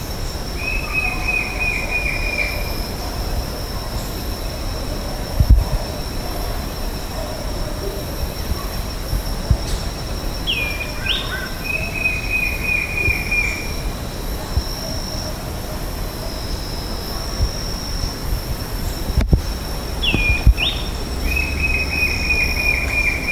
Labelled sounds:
White-shouldered Fire-eye (Pyriglena leucoptera)
- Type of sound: song
- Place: Parque Provincial Araucaria, San Pedro, Misiones, Argentina
- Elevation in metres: 550
- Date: 2019-03-21 19:00